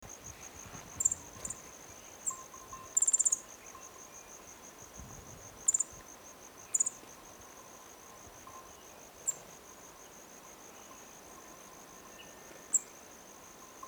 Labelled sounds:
Abyssinian Crimsonwing (Cryptospiza salvadorii)
- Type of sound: call
- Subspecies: kilimensis
- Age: adult
- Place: Lembus Forest, Elgeyo-Marakwet County, Kenya
- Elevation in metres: 2760
- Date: 2020-03-10 18:30